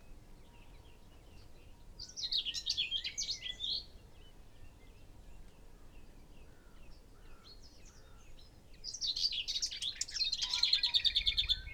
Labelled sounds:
Lesser Whitethroat (Curruca curruca)
- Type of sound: song